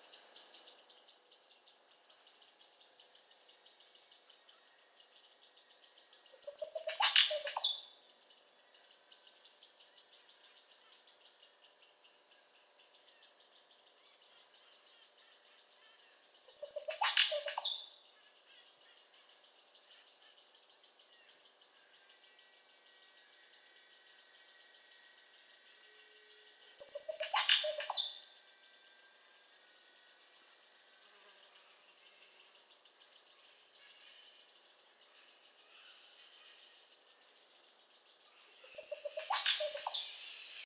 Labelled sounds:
Dusky-green Oropendola (Psarocolius atrovirens)
- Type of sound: song